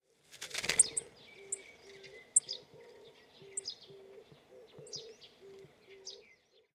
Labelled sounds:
Tristram's Bunting (Emberiza tristrami)
- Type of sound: call, flight call
- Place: Muraviovka Park, Russian Federation
- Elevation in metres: 120
- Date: 2016-05-09 10:00